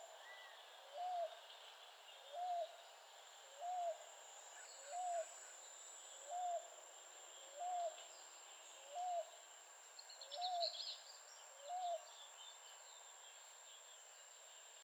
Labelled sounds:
Common Ground Dove (Columbina passerina)
- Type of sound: song